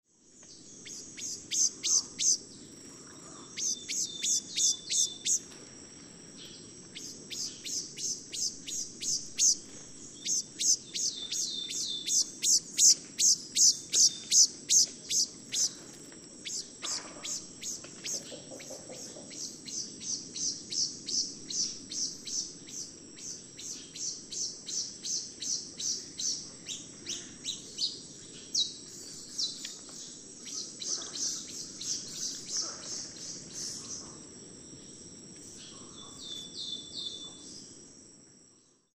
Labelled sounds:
Sulphur-breasted Myzomela (Myzomela jugularis)
- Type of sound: song
- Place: Caqalai Island, Fiji
- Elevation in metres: 1
- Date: 2012-06-08 17:33